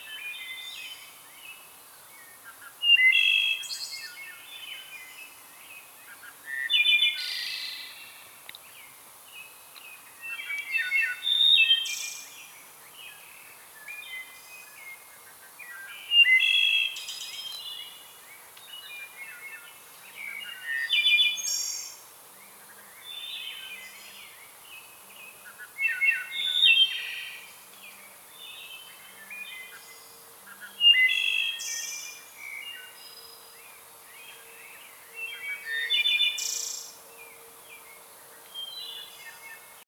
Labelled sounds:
Wood Thrush (Hylocichla mustelina)